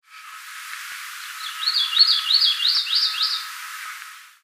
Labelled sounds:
Painted Whitestart (Myioborus pictus)
- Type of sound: song
- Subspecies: pictus
- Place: Soltepec area, Mexico
- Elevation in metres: 2500
- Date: 2016-02-29 09:30